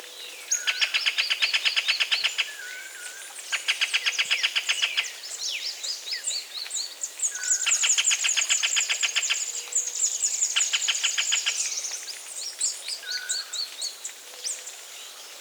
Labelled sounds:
Ringed Kingfisher (Megaceryle torquata)
- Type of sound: call
- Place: Mana Dulce, Cundinamarca, Colombia
- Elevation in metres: 380
- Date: 2020-04-14 07:30